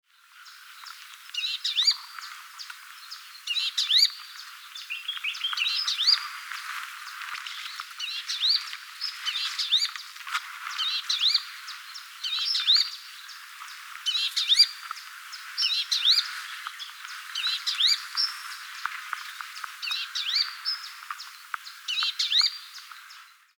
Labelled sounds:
Bronzy Sunbird (Nectarinia kilimensis)
- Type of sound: call
- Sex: female
- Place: Gwassi Hills, Kenya
- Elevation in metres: 2100
- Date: 2017-03-27 10:30